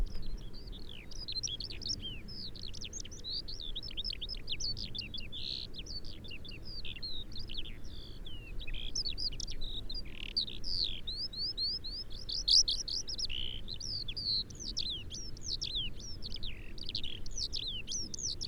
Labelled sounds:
Eurasian Skylark (Alauda arvensis)
- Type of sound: song
- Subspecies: arvensis
- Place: Ryedale District (near West Lutton), North Yorkshire, England, United Kingdom
- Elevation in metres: 100
- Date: 2022-04-23 06:59